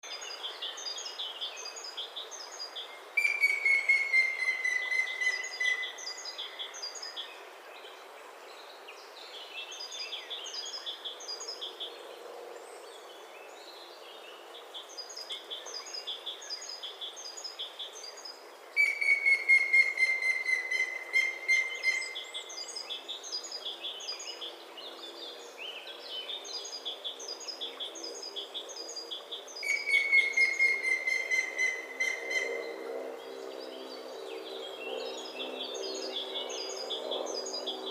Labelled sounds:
Grey-headed Woodpecker (Picus canus)
- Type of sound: drumming, song
- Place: Naturpark Stromberg-Heuchelberg, Baden-Württemberg, Germany
- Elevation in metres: 320
- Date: 2014-04-19 18:00
- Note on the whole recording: Natural intervals (except 4 sec of handling noise cut off at 7.18)